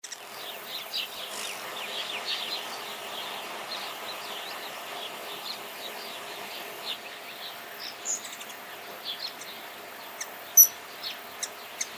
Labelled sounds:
Black-chinned Hummingbird (Archilochus alexandri)
- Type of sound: call
- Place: Garner State Park, Uvalde Co., Texas, United States
- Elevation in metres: 420
- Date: 2013-06-28 17:30
- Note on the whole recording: Several birds chasing each other around the feeders outside the shop. Filtered for AC noise